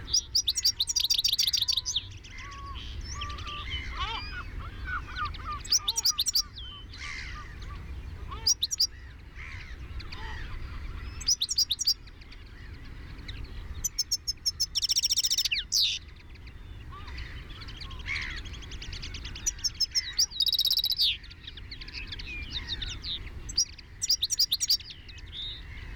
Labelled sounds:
Common Linnet (Linaria cannabina)